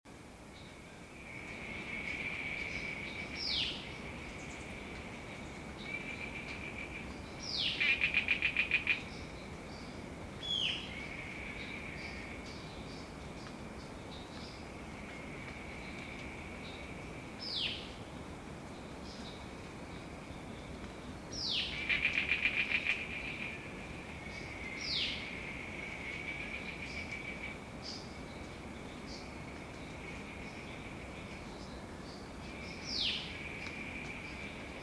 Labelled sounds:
White-capped Tanager (Sericossypha albocristata)
- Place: Vereda Carrizal, Sisavita, Colombia
- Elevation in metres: 2400
- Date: 2002-03-22